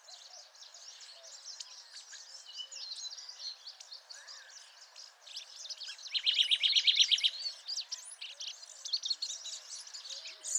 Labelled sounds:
Canyon Towhee (Melozone fusca)
- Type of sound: song